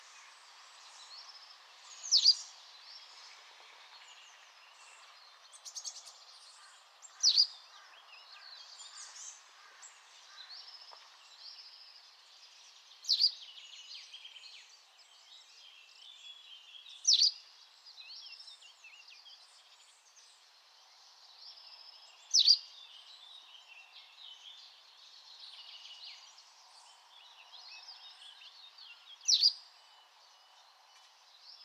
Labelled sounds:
White Wagtail (Motacilla alba)
- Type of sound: song
- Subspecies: alba
- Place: Arrondissement du Blanc (near Mézières-en-Brenne), Indre, Centre-Val de Loire, site de Bellebouche, France
- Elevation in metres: 110
- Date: 2021-06-16 06:45